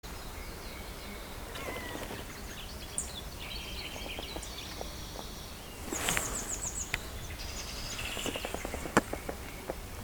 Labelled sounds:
Eastern Buzzard (Buteo japonicus)